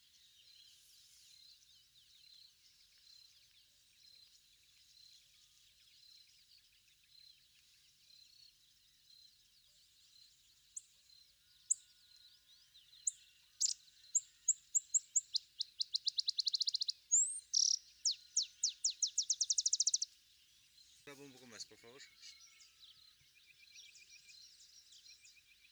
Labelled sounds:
Botteri's Sparrow (Peucaea botterii)
- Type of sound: song